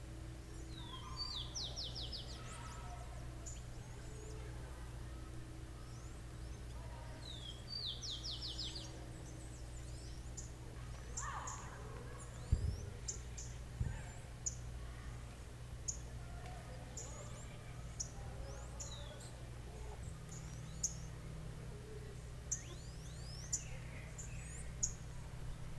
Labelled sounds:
Rufous-collared Sparrow (Zonotrichia capensis)
- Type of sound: call, song
- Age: adult
- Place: Condomínio Mansões do Araguaia - Nova Crixás, Goiás, Brazil
- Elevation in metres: 240
- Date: 2023-10-12 17:52
- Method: in the hand